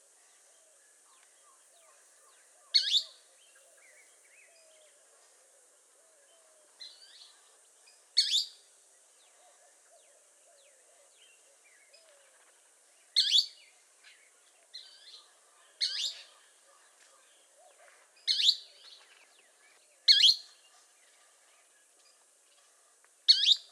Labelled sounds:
Thick-billed Kingbird (Tyrannus crassirostris)
- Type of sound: call